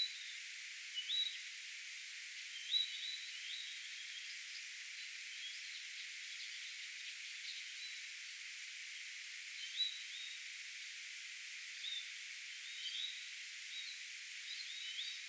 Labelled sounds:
Eurasian Siskin (Spinus spinus)
- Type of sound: call